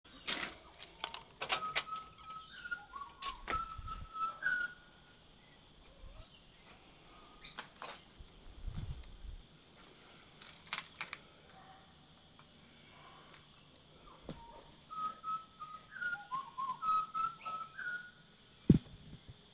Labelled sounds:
Grey Butcherbird (Cracticus torquatus)
- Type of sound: call, duet, song
- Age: adult
- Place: Jenner Rd at Joyce Pl (near Dural), The Council of the Shire of Hornsby, New South Wales, Australia
- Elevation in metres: 150
- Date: 2021-02-05 09:26
- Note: Recording of at least two birds. One calling and another responding. Followed by a counter response from the first bird or a third bird. Calling bird seen but was 25m away high in tree. Other birds not seen but response was from a different direction. Recording was trimmed from lead in and lead out to remove other sound. Remaining recording is as recorded without alteration. Original untrimmed recording retained but not uploaded. Some minor background noise from doors opening and closing. Habitat is heavy bushland adjoining established (25 years) houses and streets . Recording was made at 44kHz in mono. Smartphone Pixel 5 used. Sunny clear day about 20C. Short Wind gusts up to 20km/hr may have occurred during recording